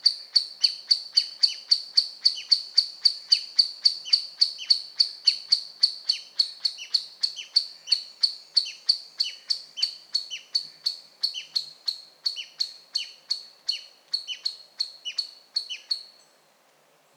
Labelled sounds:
Plain-winged Woodcreeper (Dendrocincla turdina)
- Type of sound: song